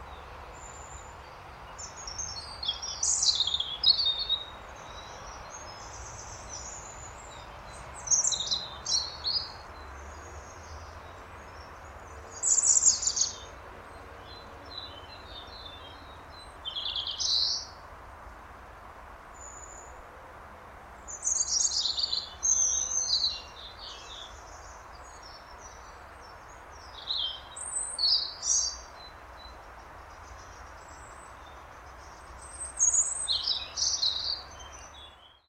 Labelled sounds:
European Robin (Erithacus rubecula)
- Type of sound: song